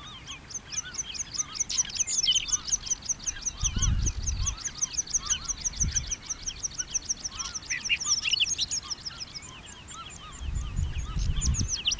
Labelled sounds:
Whinchat (Saxicola rubetra)
- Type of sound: song